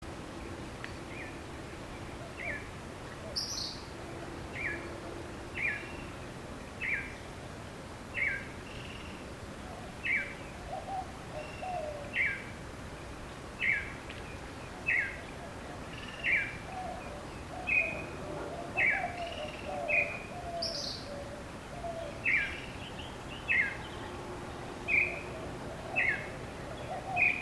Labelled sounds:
Red-legged Thrush (Turdus plumbeus)
- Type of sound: song
- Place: Puerto Plata, Dominican Republic
- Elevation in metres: 60
- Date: 2015-01-24 16:00